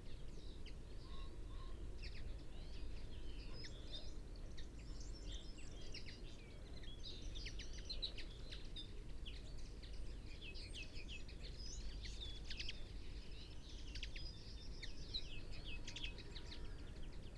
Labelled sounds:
Common Linnet (Linaria cannabina)